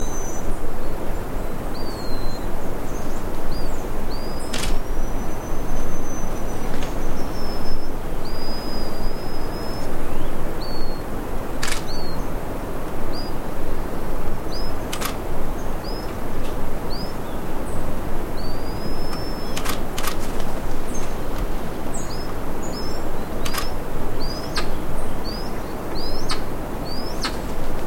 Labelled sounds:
Sickle-winged Guan (Chamaepetes goudotii)
- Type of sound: call
- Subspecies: fagani
- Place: Paz de las Aves, Pichincha, Ecuador
- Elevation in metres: 1950
- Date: 2010-04-15 09:47
- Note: fruiteater-like call given before going into the grunting call